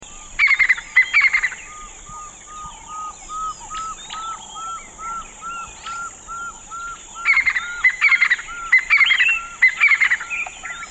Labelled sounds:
Crested Francolin (Ortygornis sephaena)
- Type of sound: Call
- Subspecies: zambesiae
- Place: C22 rest stop near Waterberg, Namibia
- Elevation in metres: 1000
- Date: 2009-11-22 5:47